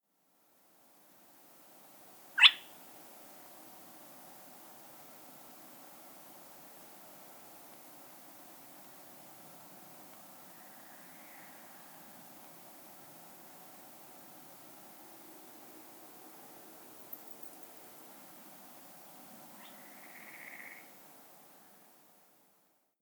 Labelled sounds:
Spotted Crake (Porzana porzana)
- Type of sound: flight call, nocturnal flight call
- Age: adult
- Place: Ida Gerhard, Netherlands
- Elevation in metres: 10
- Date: 2023-06-06 03:54
- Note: very loud!